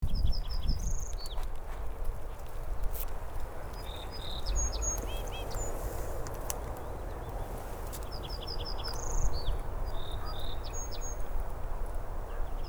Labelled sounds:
Little Bunting (Emberiza pusilla)
- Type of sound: song
- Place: Noyabrsk, Gorod Noyabr'sk, Yamalo-Nenetskiy, Russian Federation
- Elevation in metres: 100
- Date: 2018-06-03 14:30